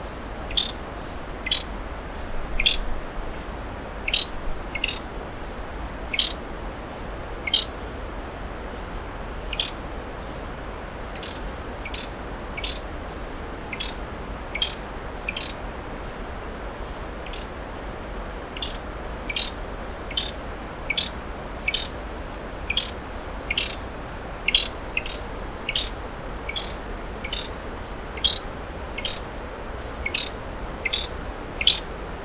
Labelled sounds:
Grey-breasted Wood Wren (Henicorhina leucophrys)
- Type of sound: call
- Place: Sendero Los Quetzales, Chiriqui Province, Panama
- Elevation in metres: 2400
- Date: 2017-11-27 10:48
- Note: Wren was calling while foraging. Song of a Silvery-fronted Tapaculo (Scytalopus argentifrons) in the background was a playback by the guide about 30 m away. Recording was edited, sound-reduced, and normalized